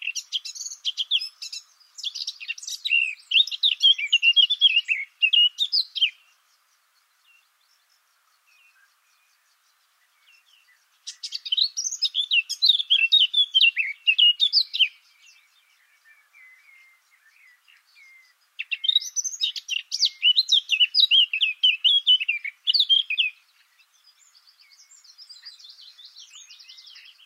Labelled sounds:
Eurasian Blackcap (Sylvia atricapilla)
- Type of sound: song